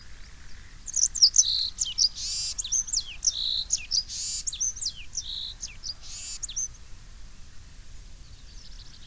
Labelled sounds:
Hellmayr's Pipit (Anthus hellmayri)
- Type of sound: song
- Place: Aparados da Serra, Rio Grande do Sul, Brazil
- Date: 2005-08-04 07:30
- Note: ID certainty 90%. (Archiv. tape 380 side A track 15 seq. C)